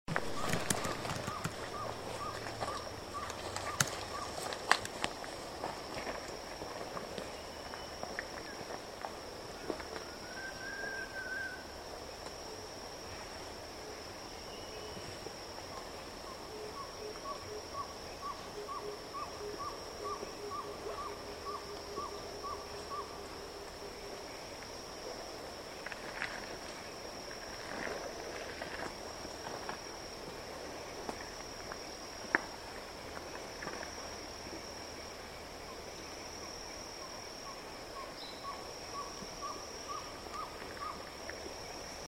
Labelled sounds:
Bar-tailed Trogon (Apaloderma vittatum)
- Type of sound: call
- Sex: male
- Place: Buhoma, Bwindi Impenetrable Forest, Uganda
- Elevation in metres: 2300
- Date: 2014-06-04 16:00